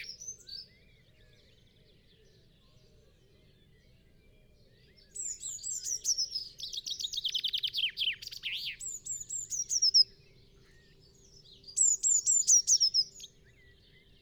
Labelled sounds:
Eurasian Blue Tit (Cyanistes caeruleus)
- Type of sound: song